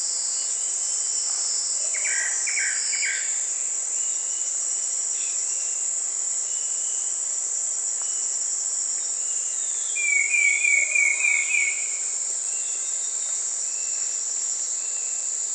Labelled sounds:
Lawrence's Thrush (Turdus lawrencii)
- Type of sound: song